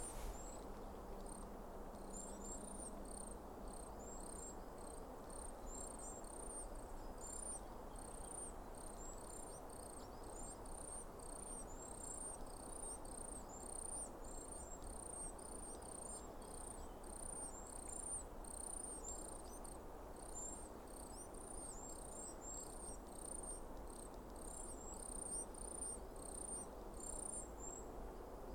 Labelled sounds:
Coal Tit (Periparus ater)
- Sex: male
- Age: adult
- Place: Great Britain (near Santon Downham), Norfolk, England, United Kingdom
- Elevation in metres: 30
- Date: 2021-04-22 11:01
- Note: Bird seen to approach mate calling while fluttering wings and then mount female. Recorded using Tascam DR-05, edited using Audacity to reduce background noise